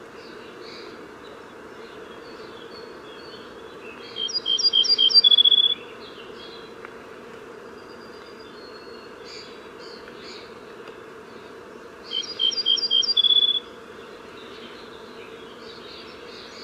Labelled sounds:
Ortolan Bunting (Emberiza hortulana)
- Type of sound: song